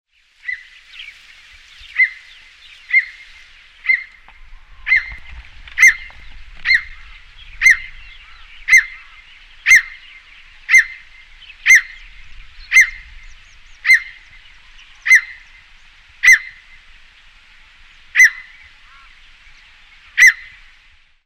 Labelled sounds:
Swamp Francolin (Ortygornis gularis)
- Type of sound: song
- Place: Kaziranga National Park, Assam, India
- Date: 2007-04-01